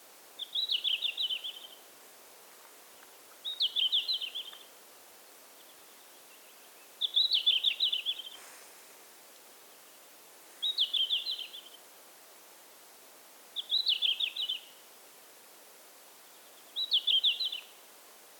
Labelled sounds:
Red-flanked Bluetail (Tarsiger cyanurus)
- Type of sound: song
- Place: Valtavaara, Kuusamo, Lapland, Finland
- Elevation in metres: 440
- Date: 2019-05-23 09:00